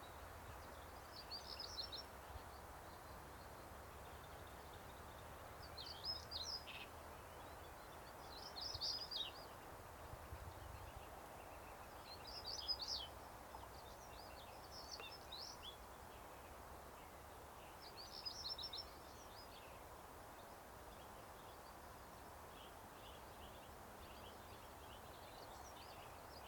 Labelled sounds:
European Stonechat (Saxicola rubicola)
- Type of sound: song